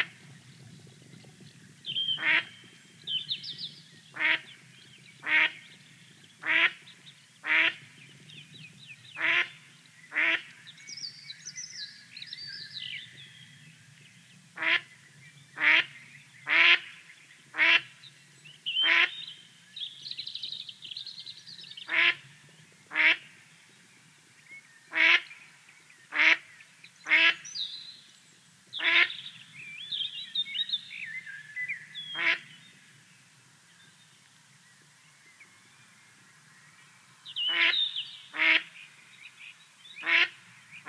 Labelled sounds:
Mallard (Anas platyrhynchos)
- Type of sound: call